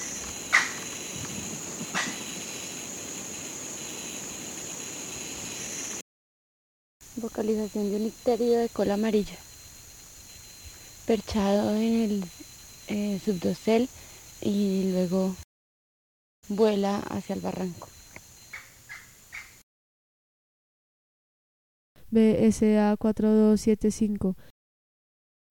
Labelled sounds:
Russet-backed Oropendola (Psarocolius angustifrons)